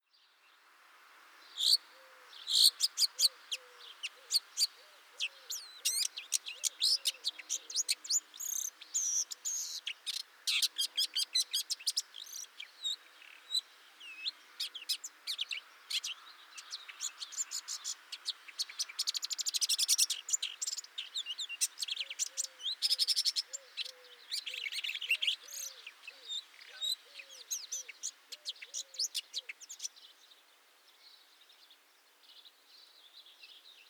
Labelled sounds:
Red-backed Shrike (Lanius collurio)
- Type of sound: song
- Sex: male
- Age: adult
- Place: Bojszowy Świerczyniec ul. Barwna-Siewna (near Świerczyniec), Powiat bieruńsko-lędziński, Śląskie, Poland
- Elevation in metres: 240
- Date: 2020-06-06 18:10
- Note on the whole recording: The same bird as XC565851. Small settlement at the edge of the forest, high pass filter 1500 Hz 6 dB, ZOOM H1. Dogs :)